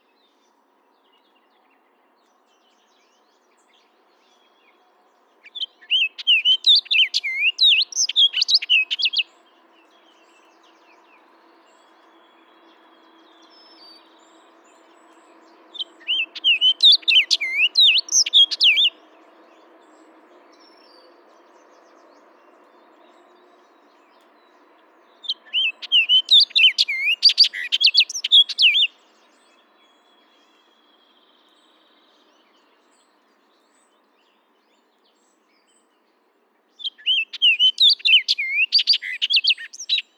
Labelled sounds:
Orchard Oriole (Icterus spurius)
- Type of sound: song